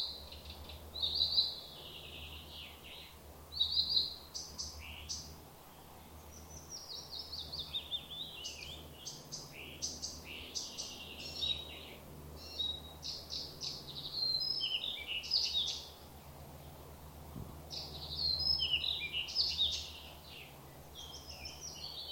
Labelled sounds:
Blyth's Reed Warbler (Acrocephalus dumetorum)
- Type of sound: song